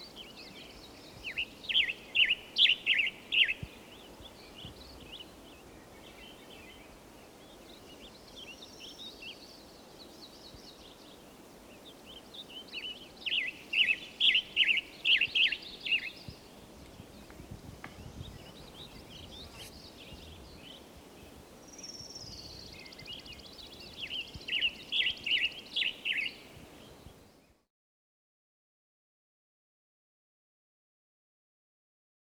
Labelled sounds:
Western Tanager (Piranga ludoviciana)
- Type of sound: song